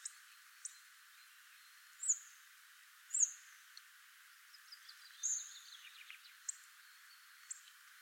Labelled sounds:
Hawfinch (Coccothraustes coccothraustes)
- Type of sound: call
- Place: Bentveld, Zandvoort, Noord-Holland, Netherlands
- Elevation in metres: 0
- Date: 2017-03-28 10:00